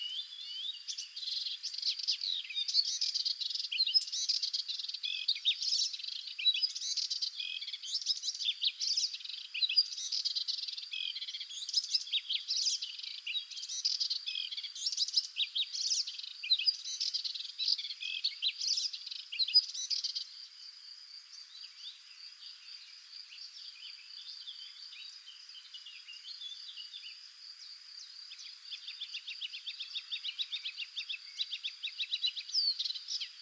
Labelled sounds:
Melodious Warbler (Hippolais polyglotta)
- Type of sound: song
- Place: Les Terrettes, Thoiry, Ain, France
- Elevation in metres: 440
- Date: 2015-05-17 12:00